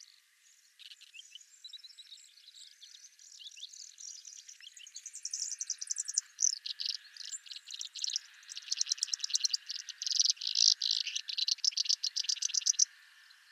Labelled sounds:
Brewer's Sparrow (Spizella breweri)
- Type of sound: song